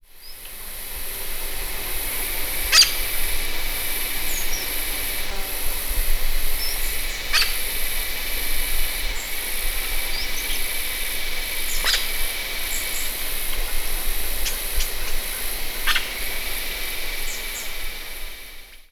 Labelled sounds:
Australian King Parrot (Alisterus scapularis)
- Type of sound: call
- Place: Cooloola, Gympie Regional, Queensland, Australia
- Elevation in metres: 60
- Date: 2012-12-17 09:00